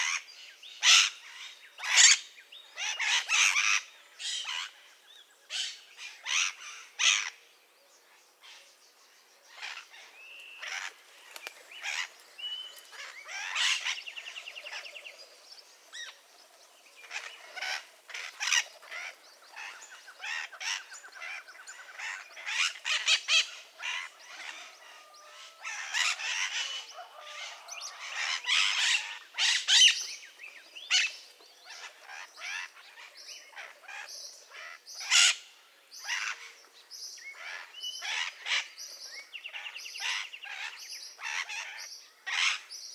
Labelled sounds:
Scarlet-fronted Parakeet (Psittacara wagleri)
- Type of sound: call
- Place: Mana Dulce, Cundinamarca, Colombia
- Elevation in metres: 380
- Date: 2020-05-18 09:00
- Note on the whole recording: feeding calls of a group of ca. 20 birds, same as XC560760